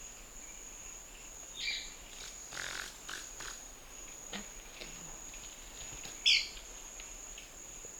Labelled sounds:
White-bearded Manakin (Manacus manacus)
- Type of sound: call
- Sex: male
- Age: adult
- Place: Baures (near El Cafetal), Itenez, Beni Department, Bolivia
- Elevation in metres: 180
- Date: 2021-05-09 16:25
- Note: tierra firme forest, road side